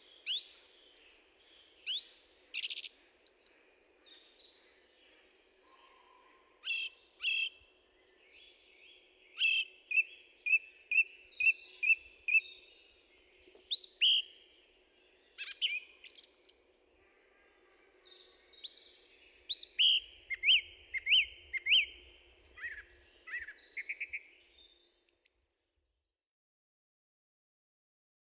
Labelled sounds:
Song Thrush (Turdus philomelos)
- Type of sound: song